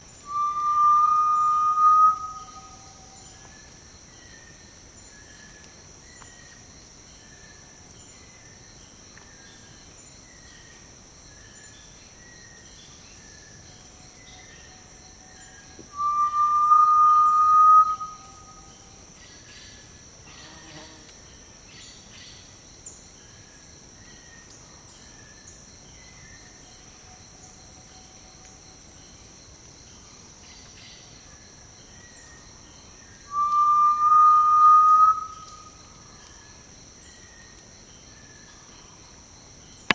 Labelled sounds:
Grey-legged Tinamou (Crypturellus duidae)
- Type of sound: song
- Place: Estrada do Neri, Parque Nacional do Viruá, Caracaraí, Roraima, Brazil
- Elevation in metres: 70
- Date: 2015-07-26 17:15
- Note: In response to whistled imitation. Recorded with Olympus LS11, internal microphone